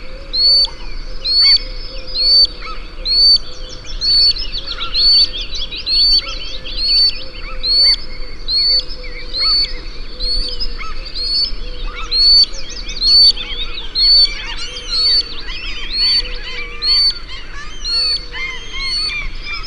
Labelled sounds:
Common Sandpiper (Actitis hypoleucos)